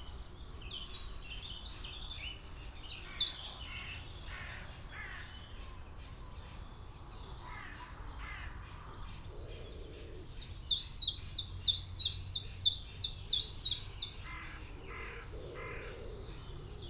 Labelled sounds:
Common Chiffchaff (Phylloscopus collybita)
- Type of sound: song